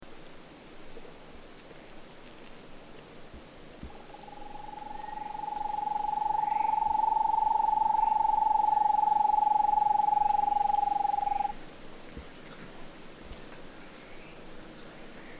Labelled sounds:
Bearded Screech Owl (Megascops barbarus)
- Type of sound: song
- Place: west of San Cristóbal de las Casas, Chiapas, Mexico
- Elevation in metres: 2600
- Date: 2015-03-18 18:39